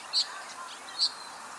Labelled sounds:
Corn Bunting (Emberiza calandra)
- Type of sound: flight call
- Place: Estuário do Âncora, Caminha, Viana do Castelo, Portugal
- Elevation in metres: 0
- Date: 2022-08-15 19:49